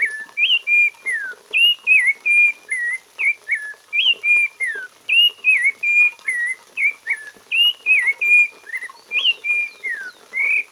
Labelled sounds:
Rufous-bellied Thrush (Turdus rufiventris)
- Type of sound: song